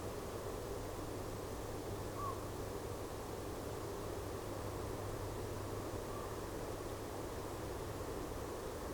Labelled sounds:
Eurasian Bittern (Botaurus stellaris)
- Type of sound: flight call, nocturnal flight call
- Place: Tjele, Viborg Municipality, Central Denmark Region, Denmark
- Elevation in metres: 10
- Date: 2022-03-17 20:30